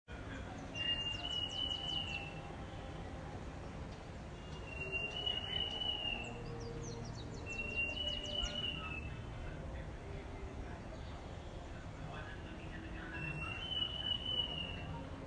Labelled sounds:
Diederik Cuckoo (Chrysococcyx caprius)
- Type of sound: call
- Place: Freetown, Western Area Urban, Western Area, Sierra Leone
- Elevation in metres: 40
- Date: 2019-10-27 12:30
- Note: There is urban background noise but you can hear the call clearly 4-5 times